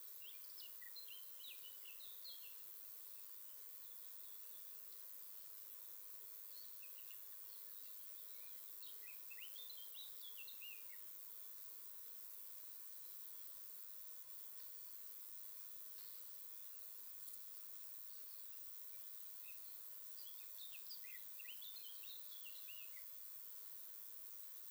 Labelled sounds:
Eurasian Blackcap (Sylvia atricapilla)
- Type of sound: song